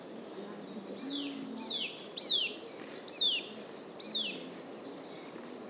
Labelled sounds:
Eurasian Nuthatch (Sitta europaea)
- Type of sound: call
- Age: adult
- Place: Arrondissement de Vannes (near Peillac), Morbihan, Brittany, France
- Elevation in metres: 10
- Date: 2024-03-31 16:42